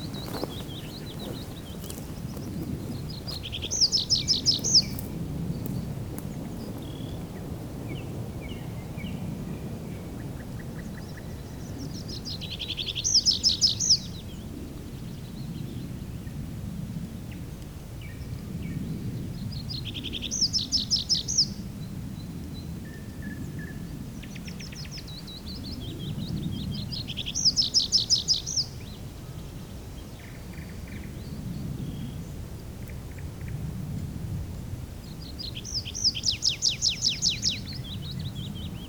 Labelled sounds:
Tree Pipit (Anthus trivialis)
- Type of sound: song